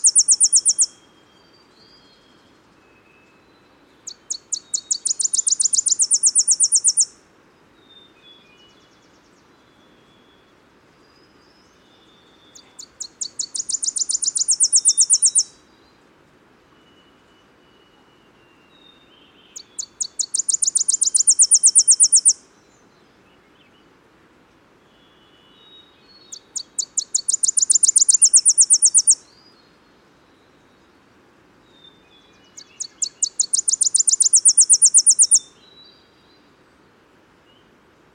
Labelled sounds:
Tennessee Warbler (Leiothlypis peregrina)
- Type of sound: song